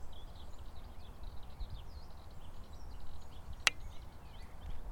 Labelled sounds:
Sardinian Warbler (Curruca melanocephala)
- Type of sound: song
- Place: Tarragonès (near Cambrils), Tarragona, Catalunya, Spain
- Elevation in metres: 30
- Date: 2020-05-18 09:00